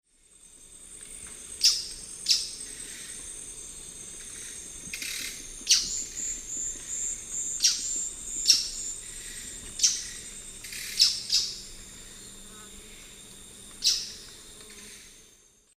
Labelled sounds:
Rufous-rumped Foliage-gleaner (Philydor erythrocercum)
- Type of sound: call
- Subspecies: subfulvum
- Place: Orellana: Laguna Añangu ('Napo Wildlife Center'), s-bank Río Napo, Ecuador
- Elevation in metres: 250